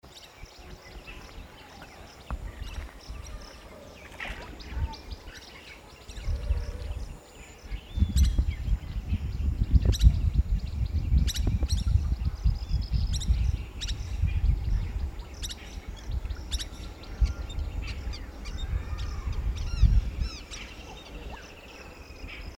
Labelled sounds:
Pied Kingfisher (Ceryle rudis)
- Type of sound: flight call
- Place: Jessore Sadar Upazila, Jessore, Khulna Division, Bangladesh
- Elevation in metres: 100
- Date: 2015-08-03 06:00